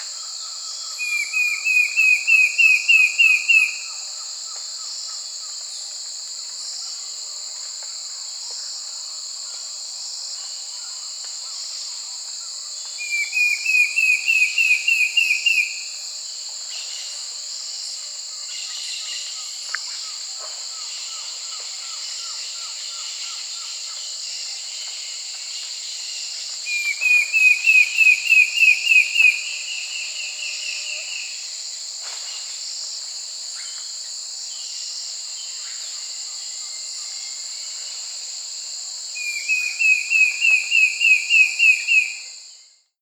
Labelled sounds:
Sooty Antbird (Percnostola fortis)
- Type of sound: song
- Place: Reserva Natural Palmarí, Rio Javarí, AM, Brazil
- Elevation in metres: 80
- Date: 2018-10-14 07:30